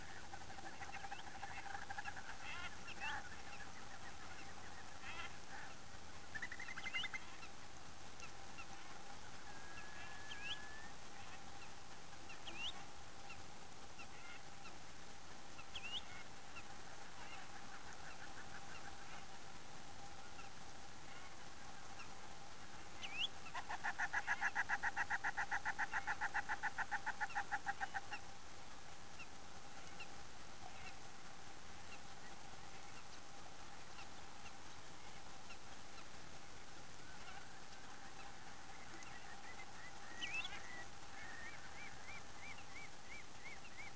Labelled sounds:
Spotted Redshank (Tringa erythropus)
- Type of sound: flight call
- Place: Tacumshin Lake (East End), County Wexford, Ireland
- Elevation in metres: 0
- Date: 2024-04-23 22:00